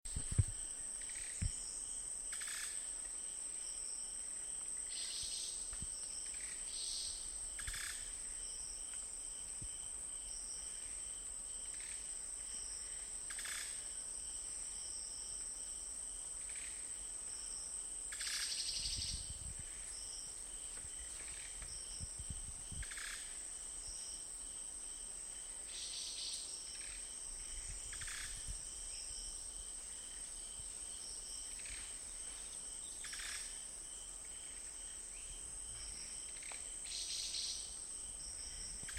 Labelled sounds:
Rufous-bellied Euphonia (Euphonia rufiventris)
- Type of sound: call
- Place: San Lorenzo, Loreto, Peru
- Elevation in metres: 160
- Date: 2013-06-22